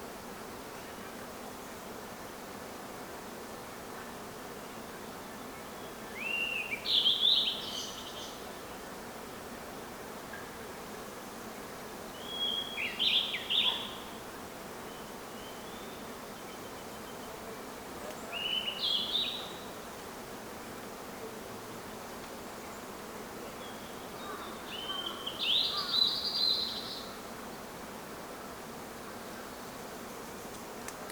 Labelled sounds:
Yellow-rumped Flycatcher (Ficedula zanthopygia)
- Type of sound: song